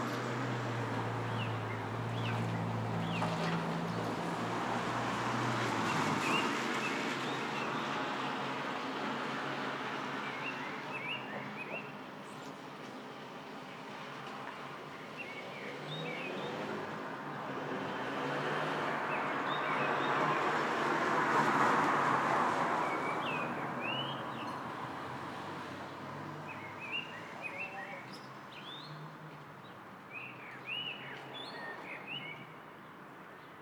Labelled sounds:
Common Blackbird (Turdus merula)
- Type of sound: song